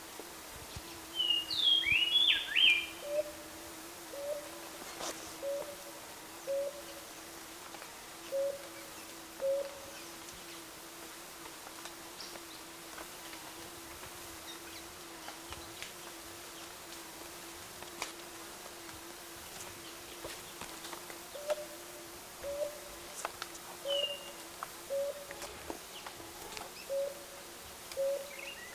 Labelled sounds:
Blue Ground Dove (Claravis pretiosa)
- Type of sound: song